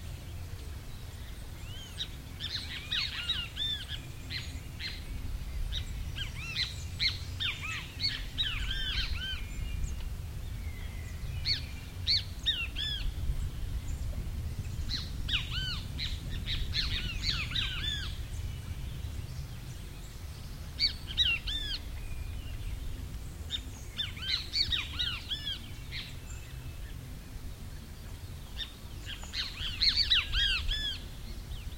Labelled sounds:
Great Kiskadee (Pitangus sulphuratus)
- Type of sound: song